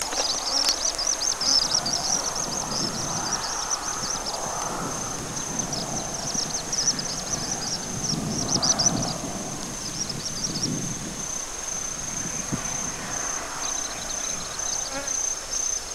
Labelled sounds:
Grey-rumped Swift (Chaetura cinereiventris)
- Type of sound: call
- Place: Soldier's Monument area, Bolivar, Venezuela
- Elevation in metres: 1200
- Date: 2002-07-25 17:00
- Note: ID certainty 70%. (Archiv. tape 153 side A track 10 seq. A)